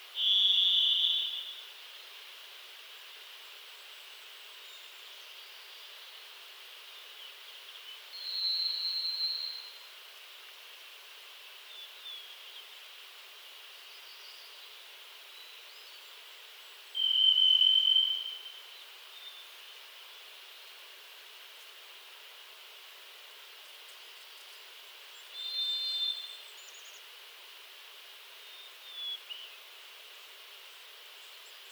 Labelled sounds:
Varied Thrush (Ixoreus naevius)
- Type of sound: song